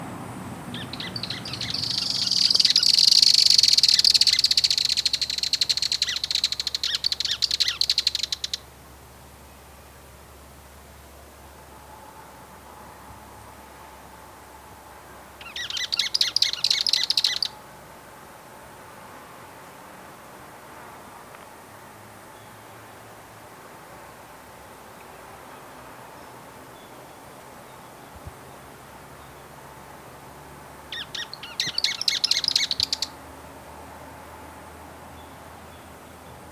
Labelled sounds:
Great Spinetail (Synallaxis hypochondriaca)
- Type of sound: call, song
- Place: San Marcos, Peru
- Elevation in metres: 2400
- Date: 2013-08-16 09:00